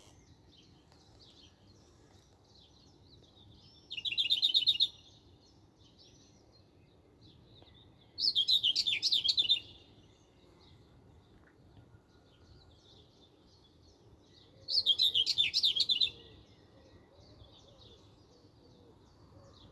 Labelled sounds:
Common Whitethroat (Curruca communis)